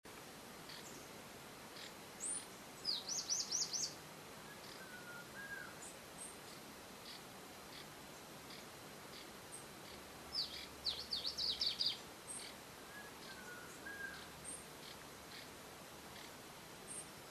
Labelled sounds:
Yellow-breasted Brushfinch (Atlapetes latinuchus)
- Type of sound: song
- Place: Parque Universitario (PUEAR), Universidad Nacional de Loja, Loja, Ecuador
- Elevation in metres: 2200
- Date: 2012-04-28 09:45